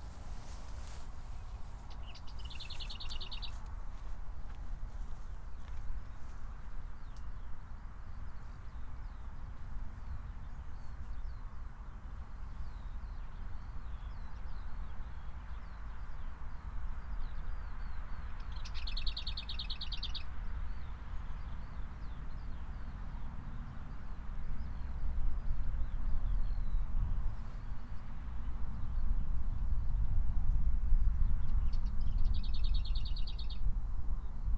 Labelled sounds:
Lesser Whitethroat (Curruca curruca)
- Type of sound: song